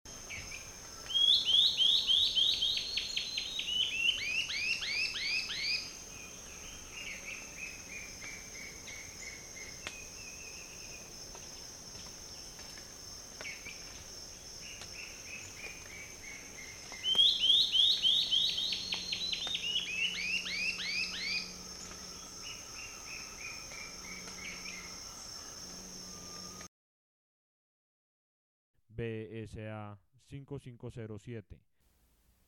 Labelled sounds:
White-cheeked Antbird (Gymnopithys leucaspis)